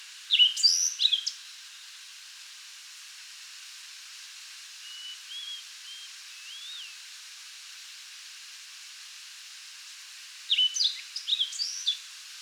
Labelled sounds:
Orange-billed Nightingale-Thrush (Catharus aurantiirostris)
- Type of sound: song
- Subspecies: melpomene
- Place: San Pablo Etla, San Pablo Etla, Oaxaca, Mexico
- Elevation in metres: 1600
- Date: 2022-06-18 09:29
- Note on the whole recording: wildtronics mono amplified Tascam Dr05 stream noise in BG